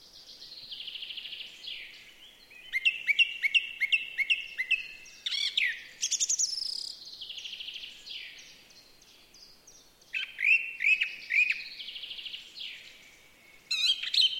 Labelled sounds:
Song Thrush (Turdus philomelos)
- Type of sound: song
- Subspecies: philomelos
- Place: Bielaviežskaja Pušča, Hajnówka County, Podlaskie Voivodeship, Poland
- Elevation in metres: 140
- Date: 2019-05-04 08:00